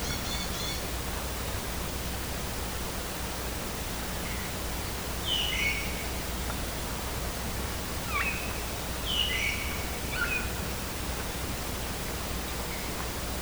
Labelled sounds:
Archbold's Bowerbird (Archboldia papuensis)
- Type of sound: call